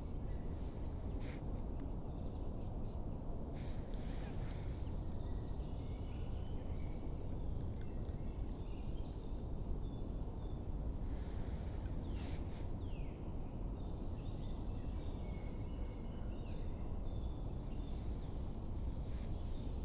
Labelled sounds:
Great Tit (Parus major)
- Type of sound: imitation